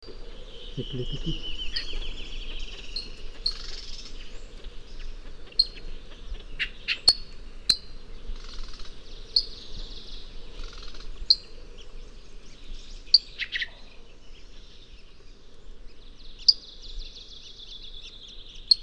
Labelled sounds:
Madagascar Grebe (Tachybaptus pelzelnii)
- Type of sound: alarm call
- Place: Moramanga, Toamasina, Madagascar
- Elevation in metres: 950
- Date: 2010-11-20 11:00